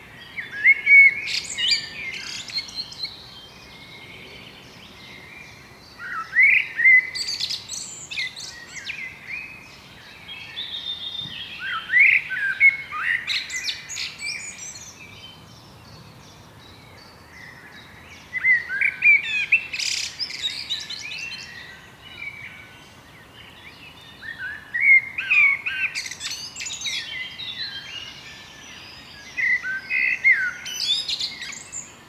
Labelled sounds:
Common Blackbird (Turdus merula)
- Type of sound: song